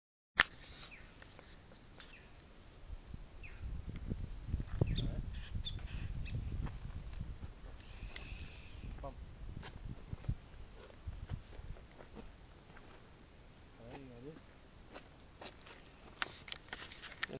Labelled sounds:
Yellow-breasted Crake (Laterallus flaviventer)
- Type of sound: song
- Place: Arroyo Estacas, Federal, Entre Ríos, Argentina
- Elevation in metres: 50
- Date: 2020-02-11 12:00